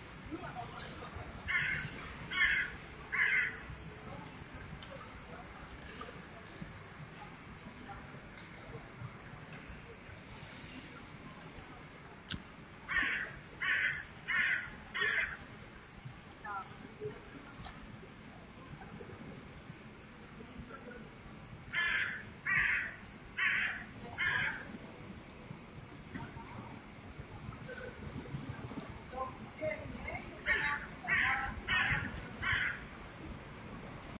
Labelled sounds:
Hooded Crow (Corvus cornix)
- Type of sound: song